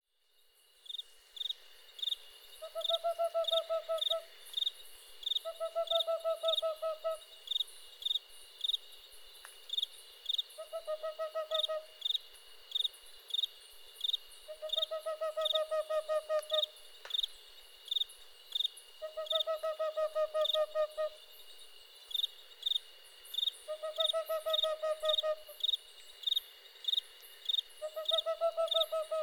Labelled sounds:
Whiskered Screech Owl (Megascops trichopsis)
- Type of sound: song
- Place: Cave Creek, Chiricahua Mountains, Cochise County, Arizona, United States
- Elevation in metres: 1570
- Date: 2008-07-10 19:53